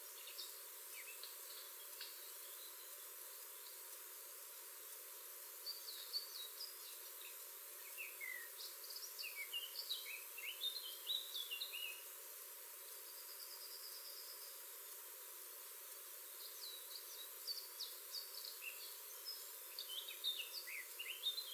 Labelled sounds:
Eurasian Blackcap (Sylvia atricapilla)
- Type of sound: song